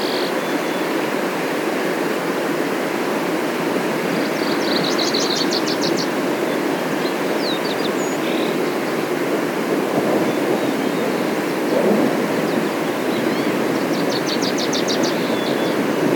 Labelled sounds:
Wilson's Warbler (Cardellina pusilla)
- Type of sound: song